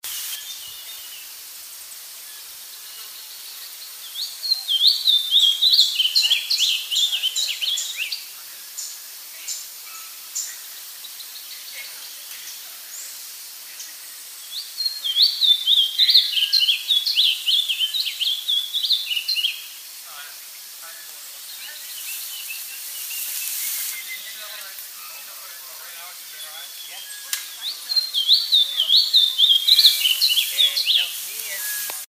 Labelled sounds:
Grey-crowned Yellowthroat (Geothlypis poliocephala)
- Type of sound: song
- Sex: male
- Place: Reserva Curi-Cancha, Monteverde, Costa Rica
- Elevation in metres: 1500
- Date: 2016-07-29 10:00
- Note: Singing from the top of a tree in the middle of a grassy field surrounded by forest, about 50ft from me. Amplified and high pass filter using Audacity. Some voices from nearby tour groups heard in background